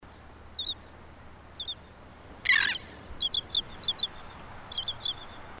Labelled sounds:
Royal Tern (Thalasseus maximus)
- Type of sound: begging call, call
- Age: adult, juvenile
- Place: Cape May, Cape May County, New Jersey, United States
- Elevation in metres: 0
- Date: 2015-08-27 07:15